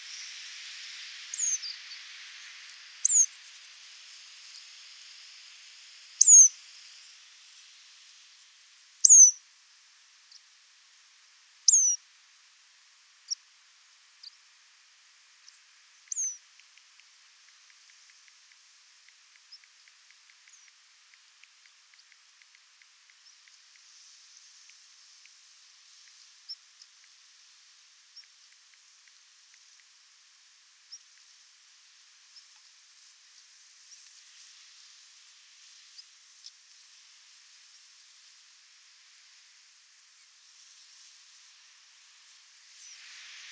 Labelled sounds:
Red-throated Pipit (Anthus cervinus)
- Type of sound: flight call
- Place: Île-de-Sein, Finistère, Bretagne, France
- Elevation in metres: 0
- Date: 2022-10-07 08:30